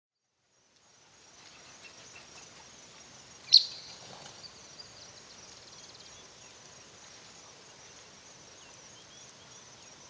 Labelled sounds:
Pied Kingfisher (Ceryle rudis)
- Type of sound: call
- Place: Manyeleti Game Reserve, South Africa
- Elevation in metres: 360
- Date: 2023-08-30 09:00